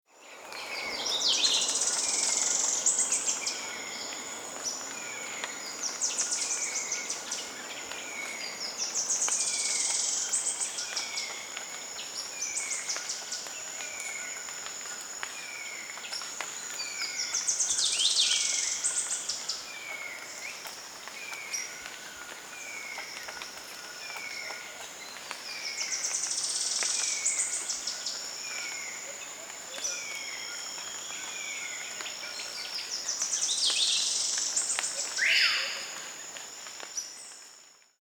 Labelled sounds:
Ash-winged Antwren (Euchrepomis spodioptila)
- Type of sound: song
- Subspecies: spodioptila
- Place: Roura, Montagne Maripa, French Guiana
- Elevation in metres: 30
- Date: 2010-07-15